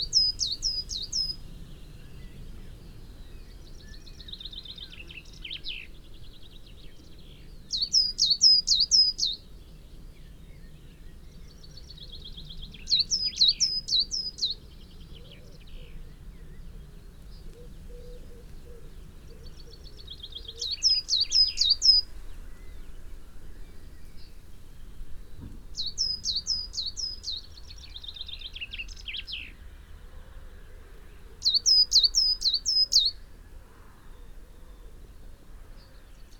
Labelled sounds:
Coal Tit (Periparus ater)
- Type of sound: song